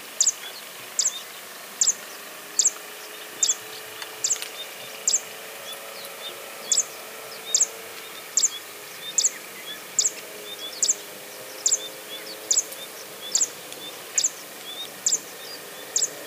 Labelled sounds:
Zitting Cisticola (Cisticola juncidis)
- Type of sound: song